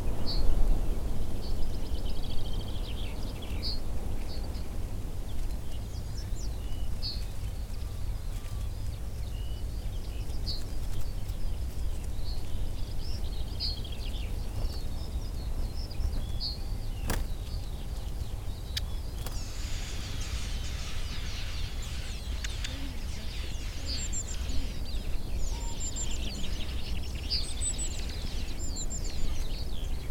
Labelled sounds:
Long-tailed Tit (Aegithalos caudatus)